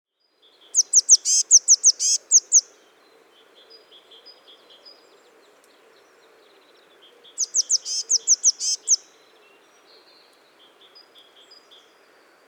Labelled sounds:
Eurasian Blue Tit (Cyanistes caeruleus)
- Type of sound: song
- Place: Cordes-sur-Ciel, Tarn, Occitanie, France
- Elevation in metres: 260
- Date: 2024-03-10 10:10
- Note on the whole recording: High-pass filtered. mixpre3 + 53cm MS parabolic mic